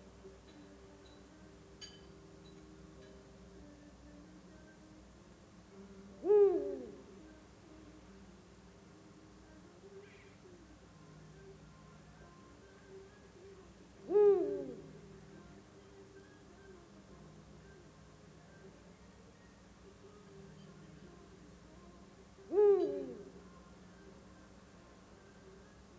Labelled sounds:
Eurasian Eagle-Owl (Bubo bubo)
- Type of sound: song